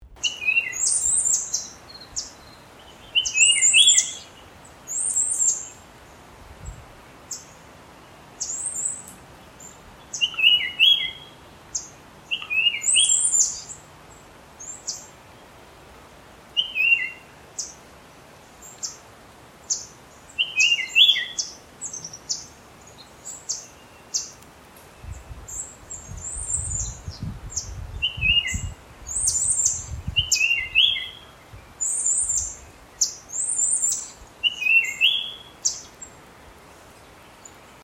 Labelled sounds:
Tufted Titmouse (Baeolophus bicolor)
- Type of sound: call, song
- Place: Kingston Plantation, Myrtle Beach, Horry County, South Carolina, United States
- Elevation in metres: 10
- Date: 2023-10-05 16:00
- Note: About 15m in mixed deciduous and coniferous trees within condo complex, multiple individuals calling and one singing